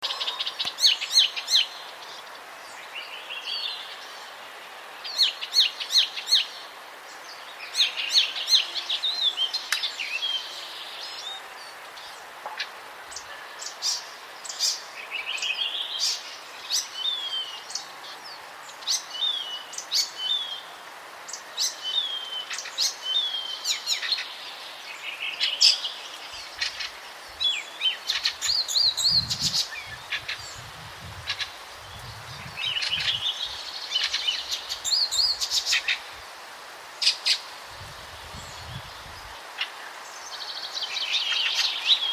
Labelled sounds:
Icterine Warbler (Hippolais icterina)
- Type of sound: imitation, song, mimicry/imitation
- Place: Enonkoski kirkonkylä, Southern Savonia, Finland
- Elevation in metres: 80
- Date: 2015-06-06 10:02